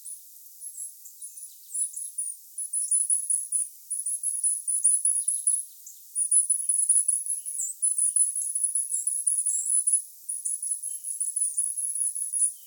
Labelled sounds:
Tufted Titmouse (Baeolophus bicolor)
- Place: Hendrix Habitat - Fairview, Williamson County, Tennessee, United States
- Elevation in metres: 260
- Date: 2021-03-09 07:00